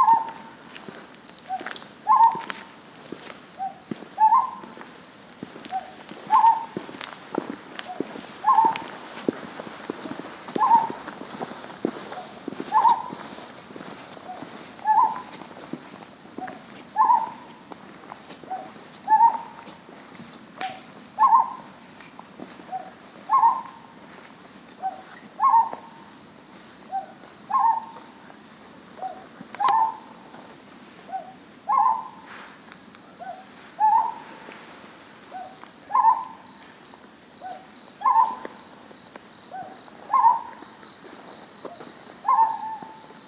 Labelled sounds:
Ryukyu Scops Owl (Otus elegans)
- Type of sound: song